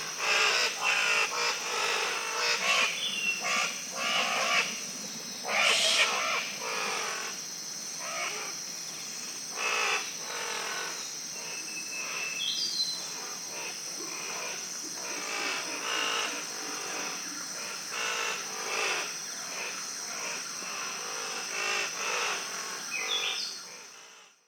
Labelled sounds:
Masked Shining Parrot (Prosopeia personata)
- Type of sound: call